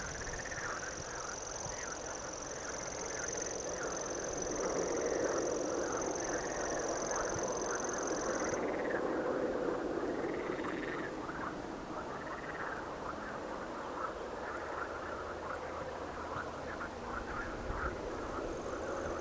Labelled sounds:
Common Grasshopper Warbler (Locustella naevia)
- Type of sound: song